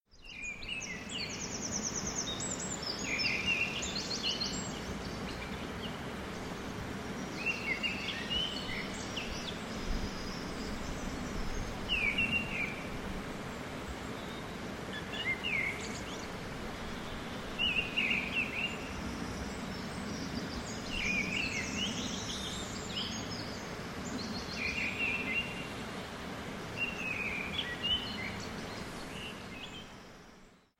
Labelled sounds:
Mistle Thrush (Turdus viscivorus)
- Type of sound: song
- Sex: male
- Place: Kinder Bank, High Peak, Derbyshire, England, United Kingdom
- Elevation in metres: 260
- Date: 2016-05-01 07:00
- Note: No post-filtering. Habitat: deciduous wooded valley near stream. Weather: overcast